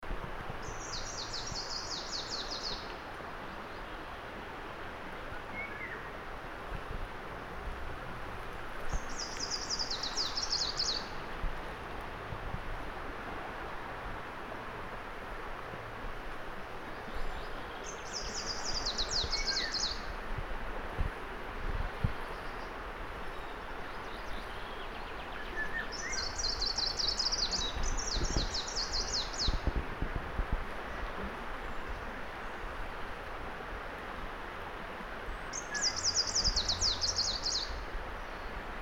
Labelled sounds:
Greenish Warbler (Phylloscopus trochiloides)
- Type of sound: song
- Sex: male
- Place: Olsztyn, Olsztyn, warmińsko-mazurskie, Poland
- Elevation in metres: 110
- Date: 2020-05-24 06:30
- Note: Same bird as XC562086